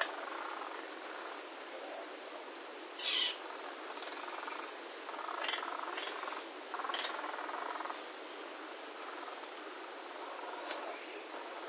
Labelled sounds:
Black Noddy (Anous minutus)
- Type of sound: call